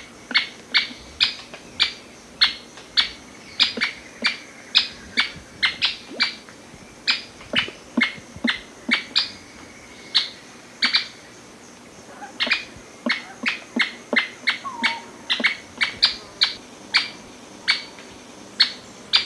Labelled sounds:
Straight-billed Woodcreeper (Dendroplex picus)
- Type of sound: call